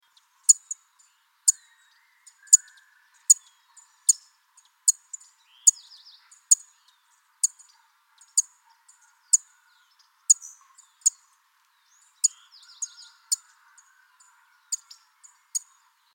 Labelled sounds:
Striped Sparrow (Oriturus superciliosus)
- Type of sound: call
- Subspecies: superciliosus
- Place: Volcán El Pino, Mexico
- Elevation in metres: 2700
- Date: 2021-10-02 07:00